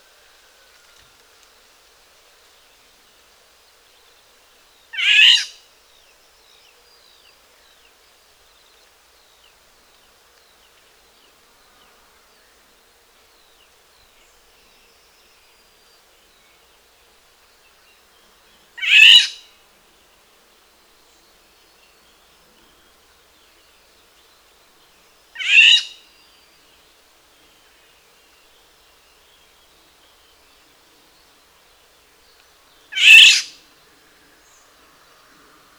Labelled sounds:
Eurasian Golden Oriole (Oriolus oriolus)